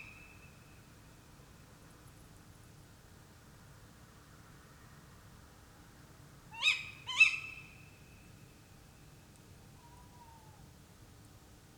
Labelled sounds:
Tawny Owl (Strix aluco)
- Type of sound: call